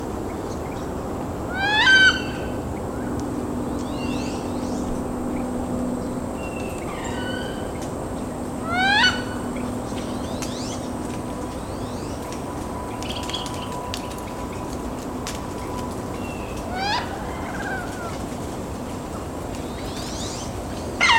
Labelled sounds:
Wood Duck (Aix sponsa)
- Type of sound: call
- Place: UL Farm, Cade, St. Martin Parish, Louisiana, United States
- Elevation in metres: 9
- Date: 2022-01-14 10:20
- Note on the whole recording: two cuts of same birds